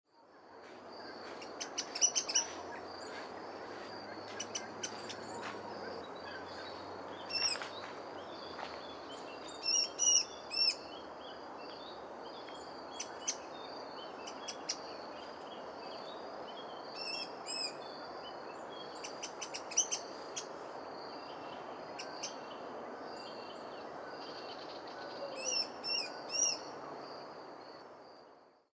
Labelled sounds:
Dusky Myzomela (Myzomela obscura)
- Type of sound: call, song
- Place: Cairns, Queensland, Australia
- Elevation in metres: 0
- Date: 2015-08-13 06:30